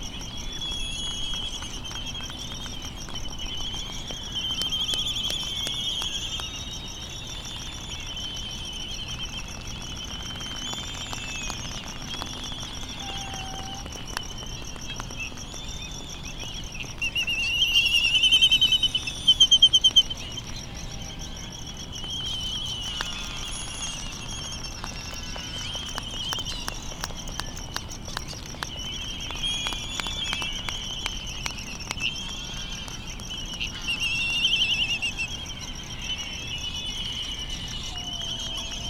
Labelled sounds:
Laysan Albatross (Phoebastria immutabilis)